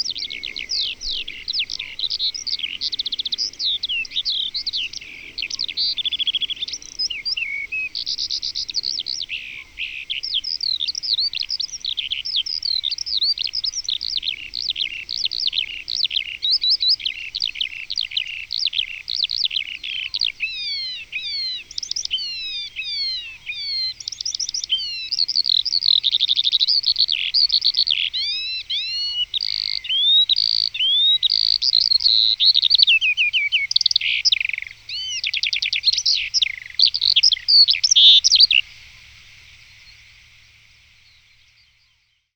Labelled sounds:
Eurasian Skylark (Alauda arvensis)
- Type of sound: song